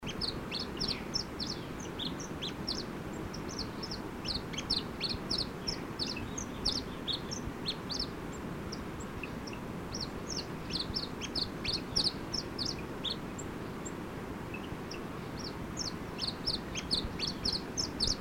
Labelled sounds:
Glossy Flowerpiercer (Diglossa lafresnayii)
- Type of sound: song
- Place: Carchi: Aguas Hediondas, Páramo El Angel, Ecuador
- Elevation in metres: 3600
- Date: 1990-11-17